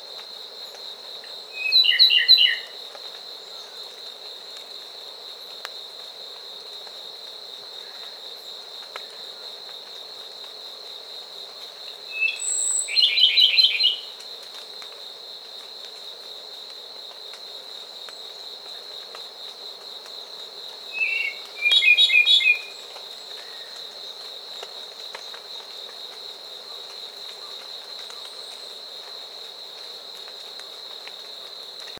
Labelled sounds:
Ryukyu Robin (Larvivora komadori)
- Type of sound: song